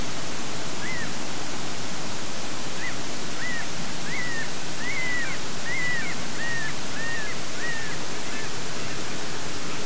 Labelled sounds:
Common Gull (Larus canus)
- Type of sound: nocturnal flight call
- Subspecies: canus
- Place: IJsselstein, IJsselstein, Utrecht, Netherlands
- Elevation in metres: 0
- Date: 2021-03-23 21:15
- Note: Is this a Common Gull - Larus canus? ID confirmed on facebook (Nocmig - Nocturnal bird migration by sound)